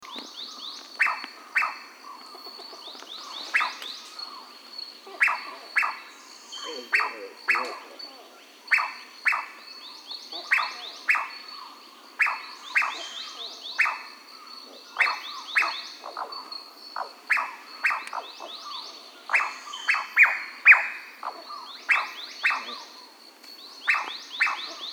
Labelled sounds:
Mees's Nightjar (Caprimulgus meesi)
- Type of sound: song
- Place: Kisol, Flores, Indonesia
- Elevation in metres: 160
- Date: 2012-08-13 06:00